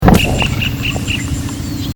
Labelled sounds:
White-throated Kingfisher (Halcyon smyrnensis)
- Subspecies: fusca
- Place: Pematanggadung, West Kalimantan, Borneo, Indonesia
- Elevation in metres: 10
- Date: 2008-12-04 6:30
- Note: very last part of longer series